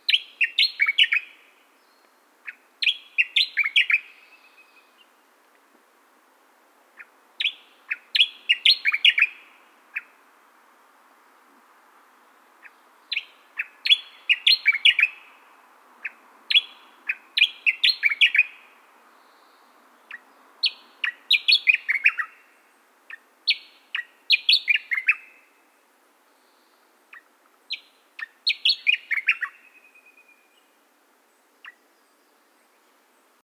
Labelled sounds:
Sakhalin Grasshopper Warbler (Helopsaltes amnicola)
- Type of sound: song